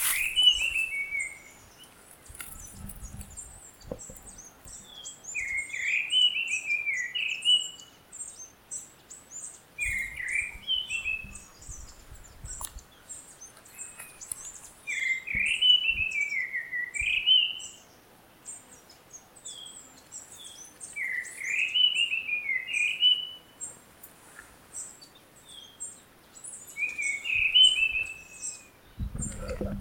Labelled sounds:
Orange Ground Thrush (Geokichla gurneyi)
- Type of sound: song
- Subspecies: otomitra
- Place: Ukami Forest, Udzungwa Mts, Iringa Region, Tanzania
- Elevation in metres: 1650
- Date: 2015-09-15 12:00